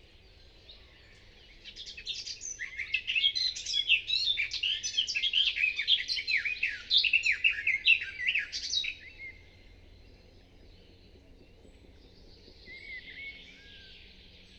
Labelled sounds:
Garden Warbler (Sylvia borin)
- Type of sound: song